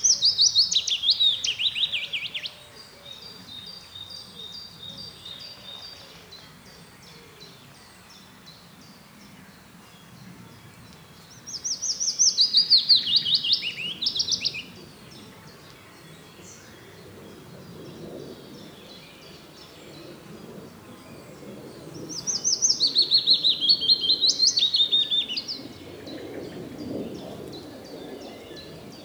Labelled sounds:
Willow Warbler (Phylloscopus trochilus)
- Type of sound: song